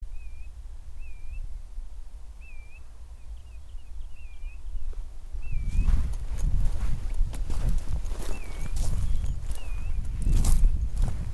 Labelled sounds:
Grey Plover (Pluvialis squatarola)
- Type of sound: call
- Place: Surgutsky District, Khanty-Mansiyskiy avtonomnyy okrug, Russian Federation
- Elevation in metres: 110
- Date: 2018-06-02 18:30